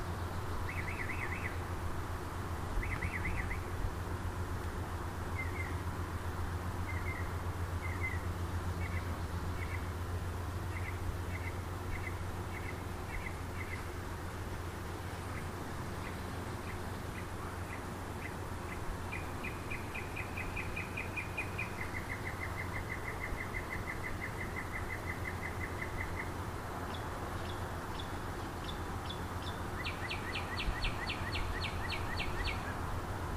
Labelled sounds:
Northern Mockingbird (Mimus polyglottos)
- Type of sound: song